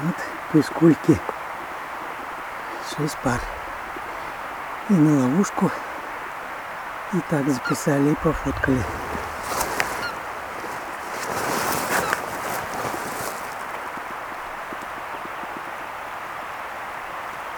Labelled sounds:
Lesser White-fronted Goose (Anser erythropus)